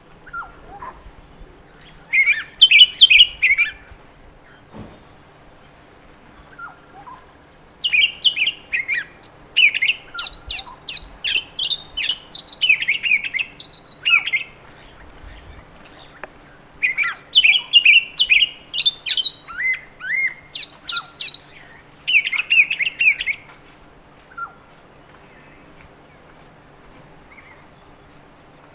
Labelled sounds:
White-throated Robin-Chat (Cossypha humeralis)
- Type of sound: song